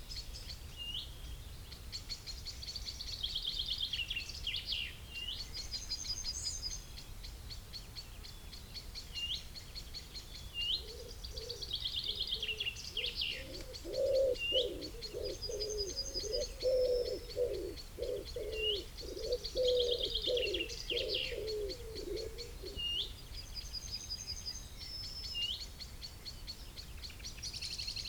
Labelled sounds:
Willow Warbler (Phylloscopus trochilus)
- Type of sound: call